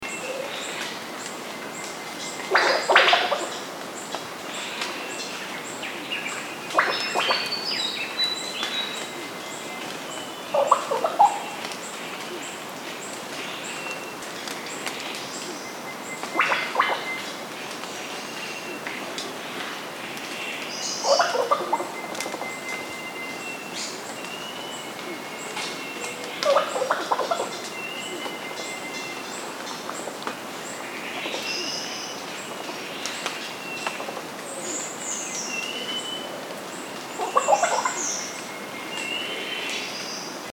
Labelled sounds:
Black Sicklebill (Epimachus fastosus)
- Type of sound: call
- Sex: female
- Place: Arfak Mountain Trek, near Mokwan Village, West Papua >1800m (approx), Indonesia
- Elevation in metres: 2400
- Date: 2013-08-07 08:52
- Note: Either a female or young male, foraging. Definitely the same bird as XC163231